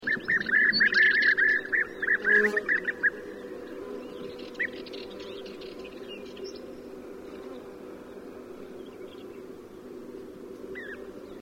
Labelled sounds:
European Bee-eater (Merops apiaster)
- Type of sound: flight call
- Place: Bellaguarda, Les Garrigues, Catalunya, Spain
- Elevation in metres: 650
- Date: 2014-04-17 09:54
- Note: flock of five birds in flight